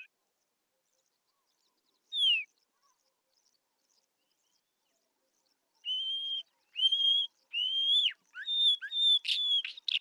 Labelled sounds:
Isabelline Wheatear (Oenanthe isabellina)
- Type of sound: song